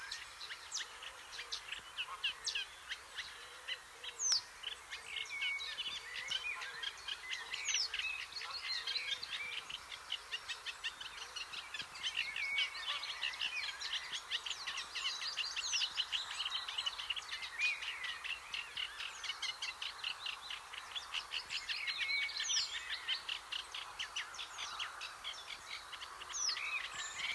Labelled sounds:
Eurasian Reed Warbler (Acrocephalus scirpaceus)
- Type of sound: song
- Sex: male
- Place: Baston & Langtoft Pits, Lincolnshire, England, United Kingdom
- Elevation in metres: 0
- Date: 2020-04-09 06:30
- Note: An early date for this species locally, beating my previous earliest by around a week. Uploaded for personal records, despite being a 'noisy' recording with other species in the background